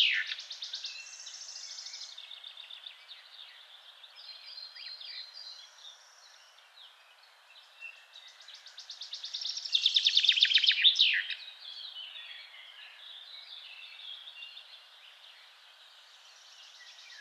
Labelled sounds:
Common Chaffinch (Fringilla coelebs)
- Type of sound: song